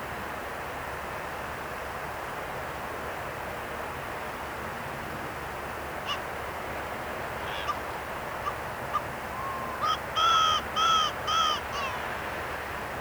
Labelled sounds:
Slender-billed Gull (Chroicocephalus genei)